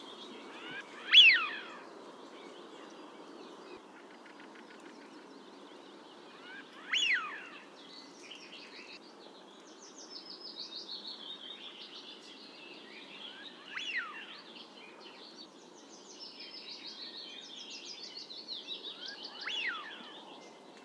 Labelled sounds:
Eurasian Wigeon (Mareca penelope)
- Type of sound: call
- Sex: male
- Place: Stora Tuvan, Umeå, Västerbottens län, Sweden
- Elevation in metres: 0
- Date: 2018-05-26 06:00